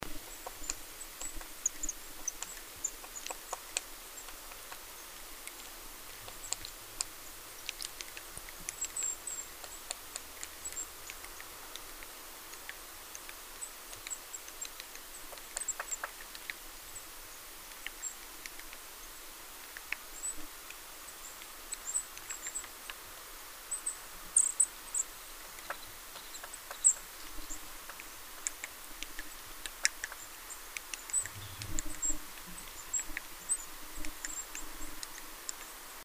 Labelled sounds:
Great Spotted Woodpecker (Dendrocopos major)
- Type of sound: feedning
- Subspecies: major
- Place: North of Białowieża, Poland
- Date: 2009-12-06 12:00